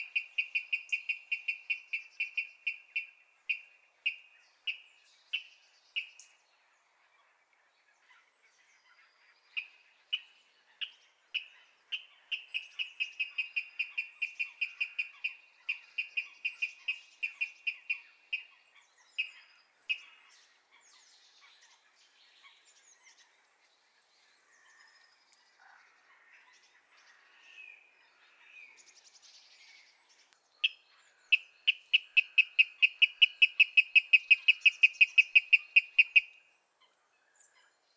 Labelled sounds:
Water Rail (Rallus aquaticus)
- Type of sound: song